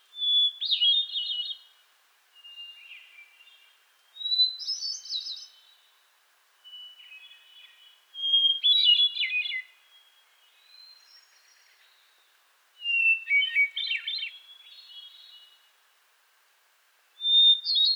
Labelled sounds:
Hermit Thrush (Catharus guttatus)